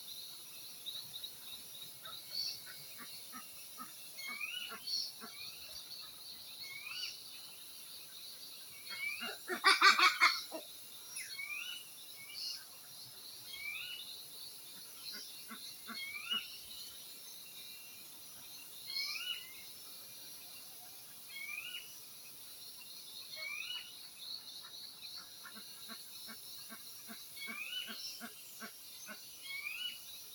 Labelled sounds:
Boat-billed Heron (Cochlearius cochlearius)
- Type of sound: song